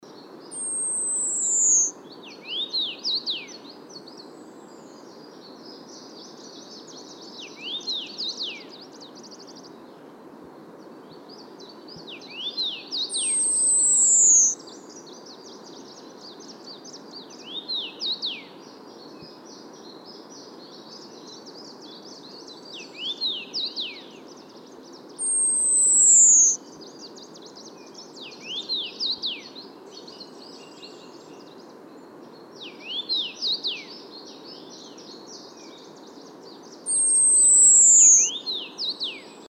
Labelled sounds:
Hume's Leaf Warbler (Phylloscopus humei)
- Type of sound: song
- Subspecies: humei
- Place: Bjelaja Uba, Kazakhstan
- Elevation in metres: 738
- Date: 2011-05-20 06:39